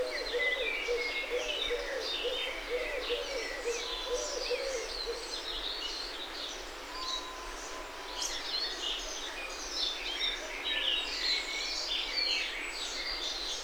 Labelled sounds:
Eurasian Collared Dove (Streptopelia decaocto)
- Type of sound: song